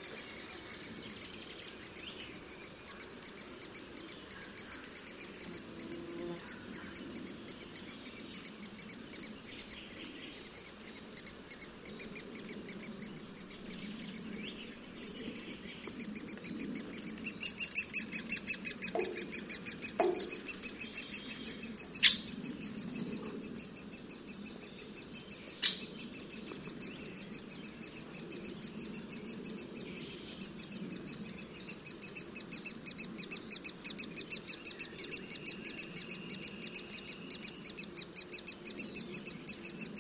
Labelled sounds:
Great Spotted Woodpecker (Dendrocopos major)
- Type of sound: begging call